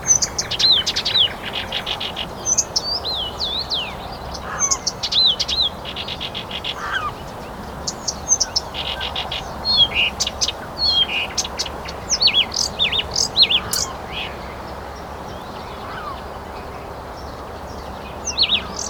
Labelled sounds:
Blyth's Reed Warbler (Acrocephalus dumetorum)
- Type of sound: song